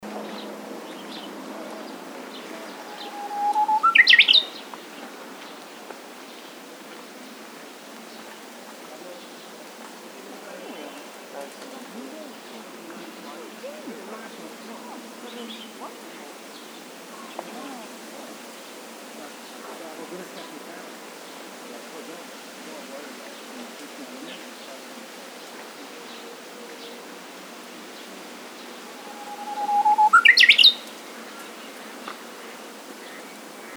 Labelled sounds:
Manchurian Bush Warbler (Horornis canturians)
- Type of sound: song
- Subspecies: borealis
- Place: Nantong, Jiangsu, China
- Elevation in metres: 0
- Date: 2014-05-16 06:49
- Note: Same bird as XC186528